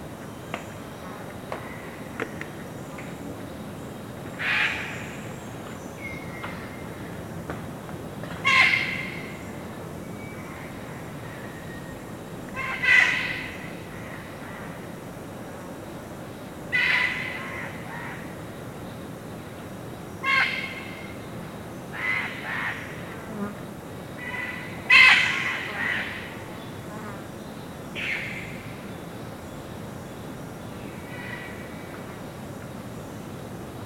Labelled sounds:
Eclectus Parrot (Eclectus roratus)
- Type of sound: call